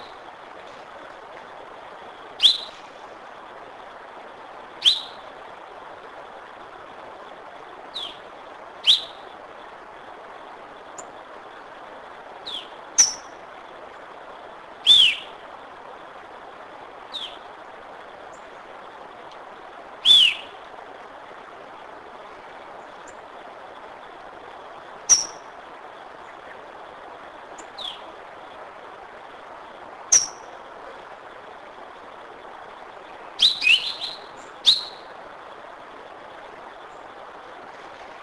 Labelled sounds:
Thick-billed Euphonia (Euphonia laniirostris)
- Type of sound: call
- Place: Azulita area Merida, Venezuela
- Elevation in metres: 2500
- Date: 2001-10-13 00:00